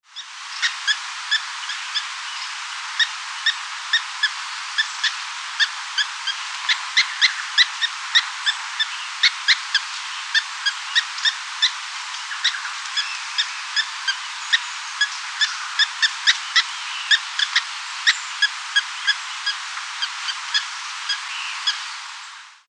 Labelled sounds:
Des Murs's Wiretail (Sylviorthorhynchus desmurii)
- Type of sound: song
- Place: PN Lanin-Lago Quillen, Neuquen, Argentina
- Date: 2004-05-02